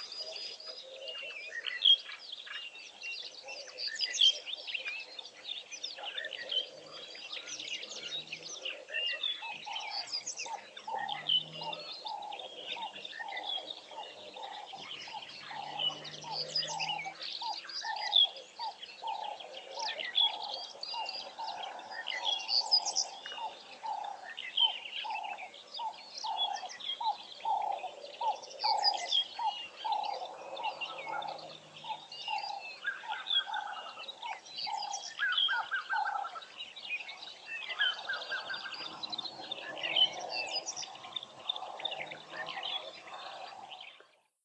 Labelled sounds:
Monotonous Lark (Mirafra passerina)
- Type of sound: song